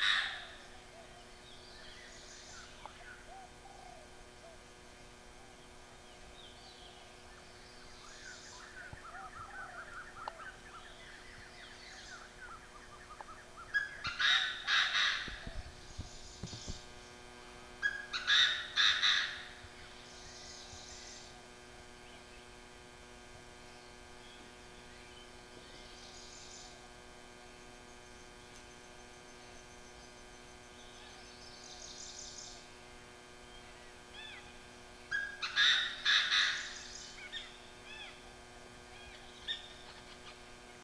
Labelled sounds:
Chinese Francolin (Francolinus pintadeanus)
- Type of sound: song